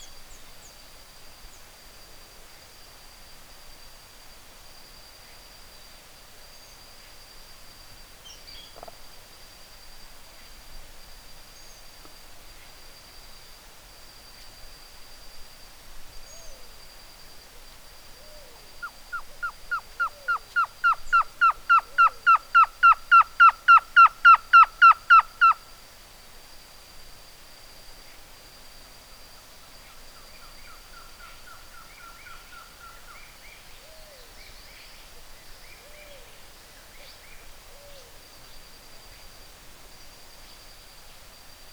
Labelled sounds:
Surucua Trogon (Trogon surrucura)
- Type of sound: song